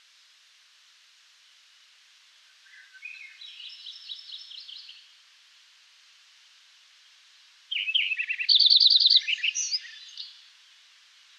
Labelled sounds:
Lincoln's Sparrow (Melospiza lincolnii)
- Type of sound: song